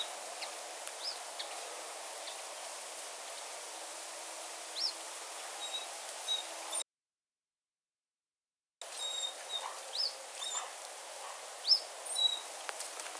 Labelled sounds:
Common Chiffchaff (Phylloscopus collybita)
- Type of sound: call
- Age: adult
- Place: Carabeta, Avis, Portalegre District, Portugal
- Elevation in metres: 130
- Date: 2024-01-08 11:00
- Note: swioo call Editing: High-pass filter